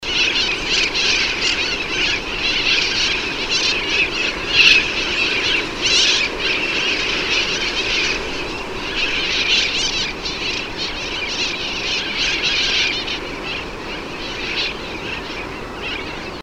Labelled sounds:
Mitred Parakeet (Psittacara mitratus)
- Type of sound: call
- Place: Acobamba 11°46'S - 74°47'W, Huancayo, Peru
- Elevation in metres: 2318
- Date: 2007-05-25
- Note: call of a flock of about 110 ind